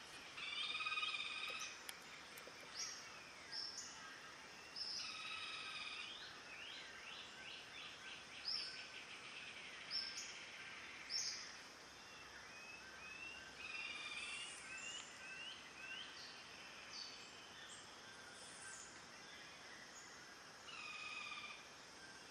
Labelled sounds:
Chestnut-crowned Foliage-gleaner (Automolus rufipileatus)
- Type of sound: song
- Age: adult
- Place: Tapete verde - Parauapebas, Pará, Brazil
- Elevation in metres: 170
- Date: 2023-09-12 6:18
- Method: in the hand